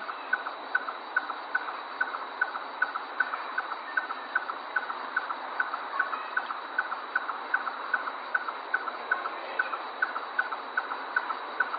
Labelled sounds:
Red-necked Nightjar (Caprimulgus ruficollis)
- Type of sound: song